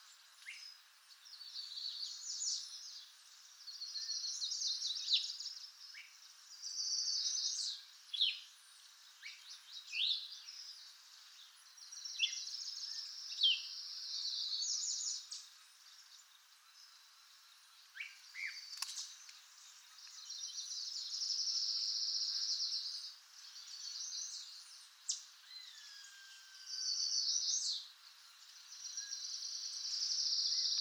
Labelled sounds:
Plumbeous Vireo (Vireo plumbeus)
- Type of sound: song